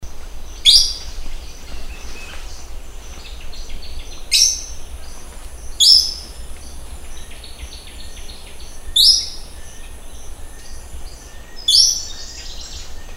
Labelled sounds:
Bernier's Vanga (Oriolia bernieri)
- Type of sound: call
- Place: Chez Arol, Masoala NP, Madagascar
- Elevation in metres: 200
- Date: 2013-12-06 09:30